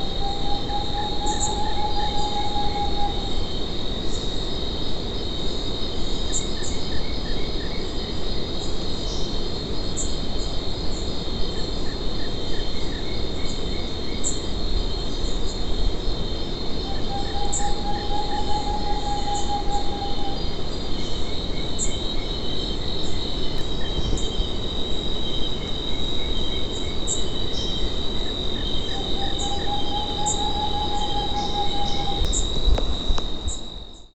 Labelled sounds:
Rufescent Screech Owl (Megascops ingens)
- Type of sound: song